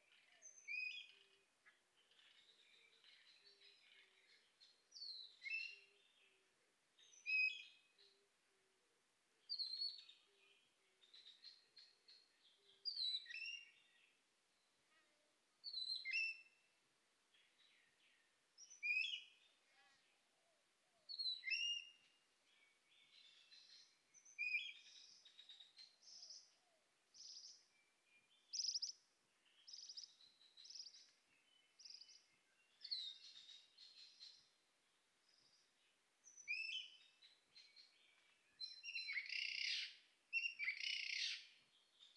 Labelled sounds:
Red-billed Blue Magpie (Urocissa erythroryncha)
- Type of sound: call